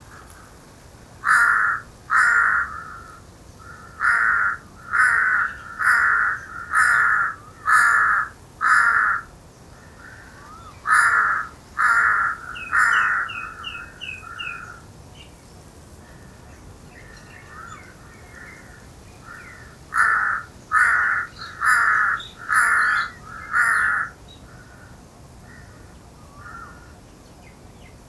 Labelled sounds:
Large-billed Crow (Corvus macrorhynchos)
- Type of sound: call
- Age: adult
- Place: Benchakitti Park (near Bangkok), Khlong Toei, Krung Thep Maha Nakhon, Thailand
- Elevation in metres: 0
- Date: 2023-11-13 10:41